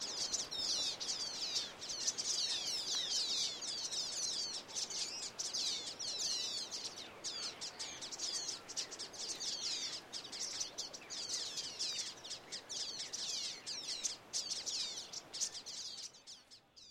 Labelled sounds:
Black-rumped Waxbill (Estrilda troglodytes)
- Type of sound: call
- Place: Île du Lamantin, Parc du W, Niger
- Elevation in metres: 180
- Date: 2018-12-10 08:00